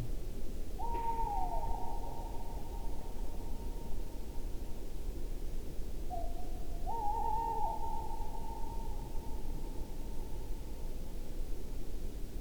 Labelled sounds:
Tawny Owl (Strix aluco)
- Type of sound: song